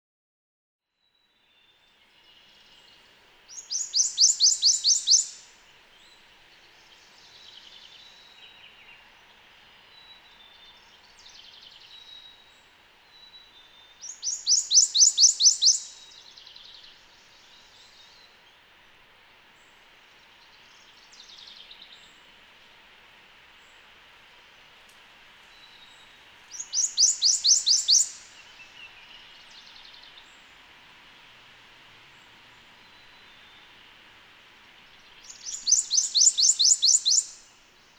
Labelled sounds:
Prothonotary Warbler (Protonotaria citrea)